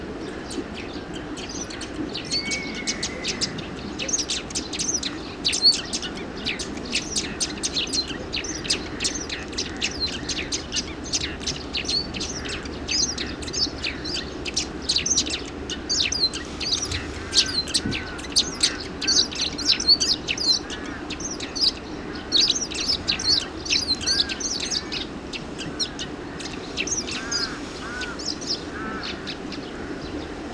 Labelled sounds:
Eurasian Tree Sparrow (Passer montanus)
- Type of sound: call, song
- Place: Ulaanbaatar, Xan-Uul, Ulaanbaatar, Mongolia
- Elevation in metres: 1200
- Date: 2023-05-21 09:15